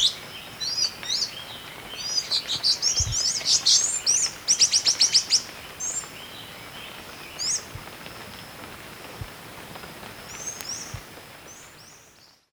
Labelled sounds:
Hooded Mountain Tanager (Buthraupis montana)
- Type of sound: song